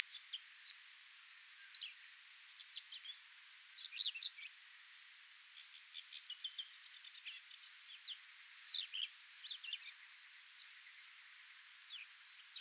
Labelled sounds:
Little Bunting (Emberiza pusilla)
- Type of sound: subsong
- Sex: male
- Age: adult
- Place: Pompje, Oudenburg, Belgium
- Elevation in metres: 0
- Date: 2022-04-17 19:20
- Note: Same vagrant as on XC727235, had flown to a willow tree, where he kept on singing High-Pass Filter at 2000 Hz with 36 dB roll-off